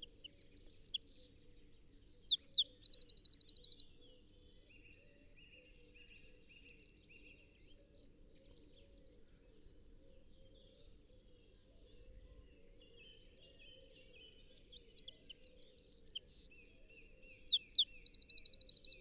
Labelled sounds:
Eurasian Wren (Troglodytes troglodytes)
- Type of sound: song